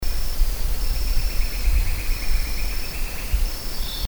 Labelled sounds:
Black-billed Sicklebill (Drepanornis albertisi)
- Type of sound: song
- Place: Syoubri, Arfak Mountains, Papua, Indonesia
- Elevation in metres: 1500
- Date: 2008-08-24